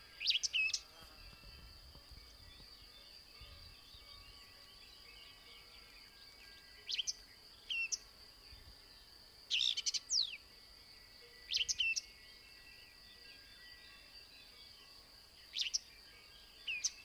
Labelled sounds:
Whinchat (Saxicola rubetra)
- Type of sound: song